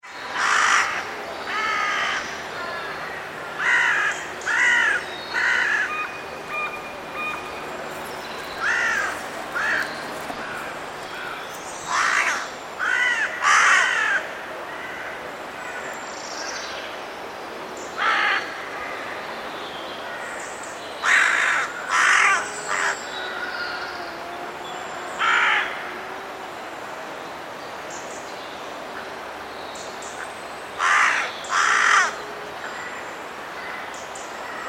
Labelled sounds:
Carrion Crow (Corvus corone)
- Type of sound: call
- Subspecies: corone
- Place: Sisalde, Ames, A Coruña, Galicia, Spain
- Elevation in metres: 30
- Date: 2021-12-31 10:30
- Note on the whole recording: HPF 300 Hz